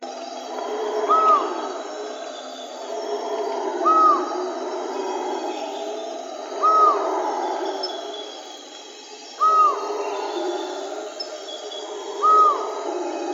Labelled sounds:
Collared Forest Falcon (Micrastur semitorquatus)
- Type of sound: call
- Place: Silves, Amazonas, Brazil
- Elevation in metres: 30
- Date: 2013-07-10 05:30